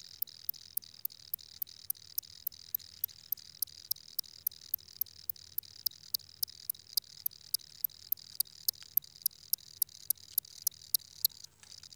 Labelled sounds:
Field Cricket (Gryllus campestris)
- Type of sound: courtship song